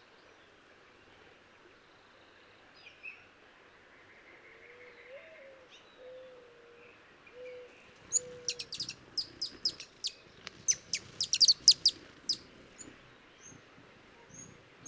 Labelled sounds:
Blue-throated Mountaingem (Lampornis clemenciae)